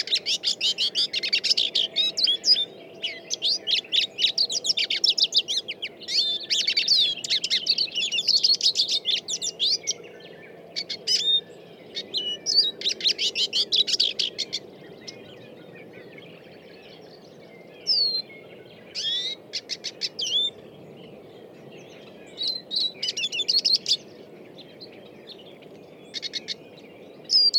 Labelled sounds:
Lesser Goldfinch (Spinus psaltria)
- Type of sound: song